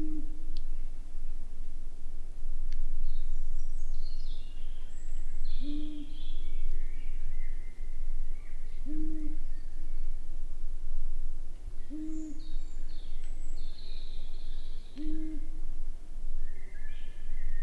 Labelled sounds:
Long-eared Owl (Asio otus)
- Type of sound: song